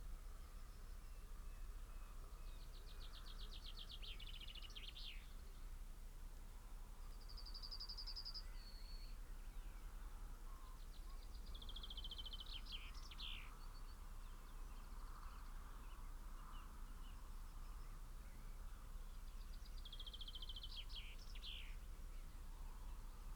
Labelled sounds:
Common Whitethroat (Curruca communis)
- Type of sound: song